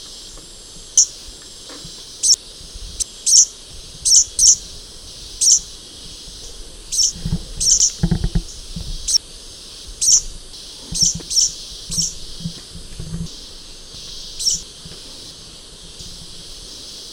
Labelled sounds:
Long-billed Hermit (Phaethornis longirostris)
- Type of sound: song